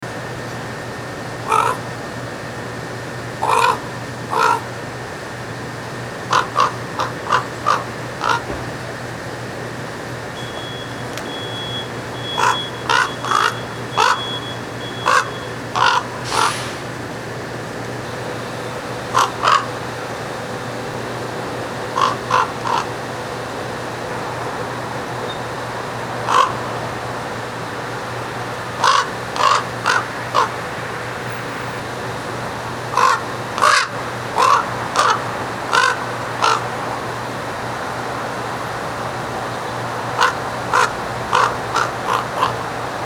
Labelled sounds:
Northern Raven (Corvus corax)
- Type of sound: call
- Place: Boulder, Boulder County, Colorado, United States
- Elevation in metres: 1600
- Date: 2019-02-23 08:16